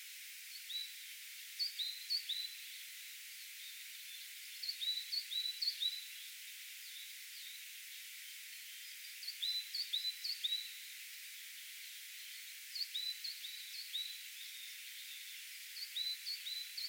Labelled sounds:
Coal Tit (Periparus ater)
- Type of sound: song